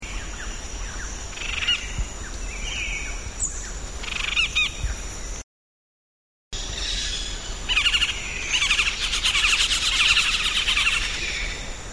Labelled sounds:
Yellow-tufted Woodpecker (Melanerpes cruentatus)
- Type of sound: call
- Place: Km 6 on road to Warnes, Riberalta, Beni, Bolivia
- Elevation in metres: 135
- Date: 1994-03-30 8:30
- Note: Consists of two parts, taped within a few minutes from the same birds